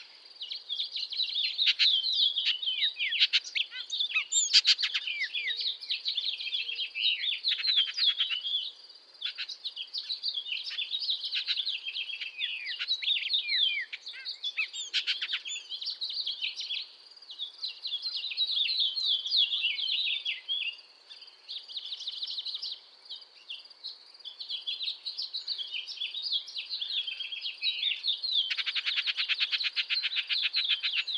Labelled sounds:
Bullock's Oriole (Icterus bullockii)